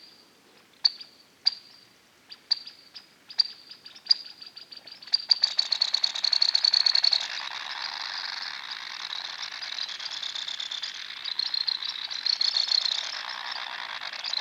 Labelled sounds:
Black-fronted Dotterel (Elseyornis melanops)
- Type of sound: call